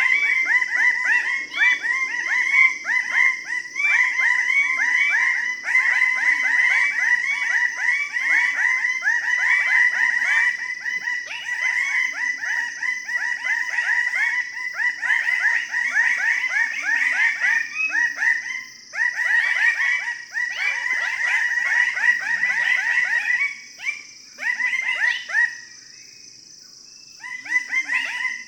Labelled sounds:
Red Bird-of-paradise (Paradisaea rubra)
- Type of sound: song